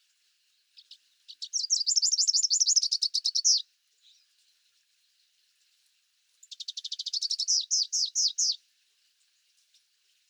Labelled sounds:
Rufous-capped Warbler (Basileuterus rufifrons)
- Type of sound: song
- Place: San Agustín Etla, San Agustín Etla, Oaxaca, Mexico
- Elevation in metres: 1800
- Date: 2023-05-06 06:15